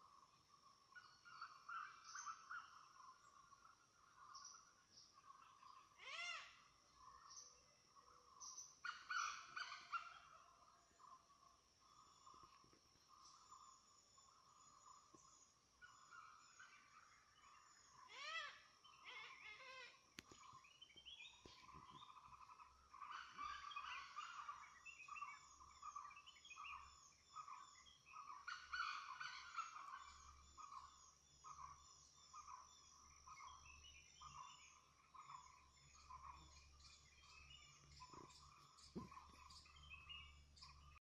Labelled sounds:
Malabar Grey Hornbill (Ocyceros griseus)
- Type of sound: call